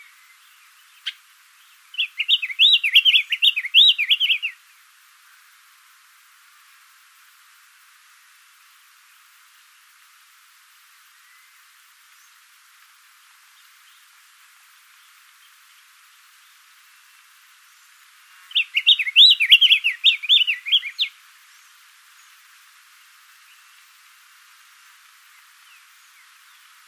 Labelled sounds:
Diademed Tanager (Stephanophorus diadematus)
- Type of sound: alarm call, song
- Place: Itatiaia National Park - Agulhas Negras road, Brazil
- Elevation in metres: 1800
- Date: 2015-10-07 13:20